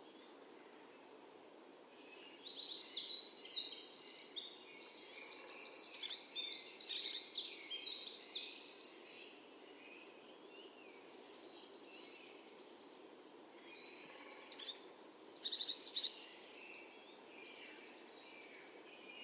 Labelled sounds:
European Crested Tit (Lophophanes cristatus)